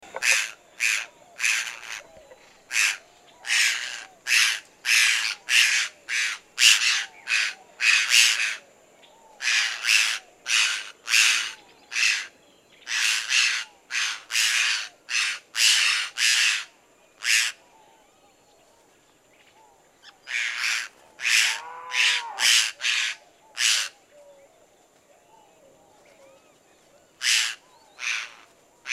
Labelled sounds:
White-throated Magpie-Jay (Calocitta formosa)
- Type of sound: call
- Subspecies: azurea
- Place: nr Puerto Arista, Chiapas, Mexico
- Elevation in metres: 10
- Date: 2015-03-23 07:43